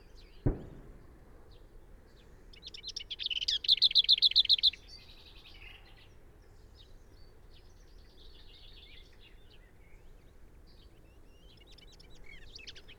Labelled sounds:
Lesser Whitethroat (Curruca curruca)
- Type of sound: song
- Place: Ryedale District (near West Lutton), North Yorkshire, England, United Kingdom
- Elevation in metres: 100
- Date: 2016-05-01 08:11
- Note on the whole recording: Lesser whitethroat song ... not filtered ... parabolic ... background noise ... bird scarer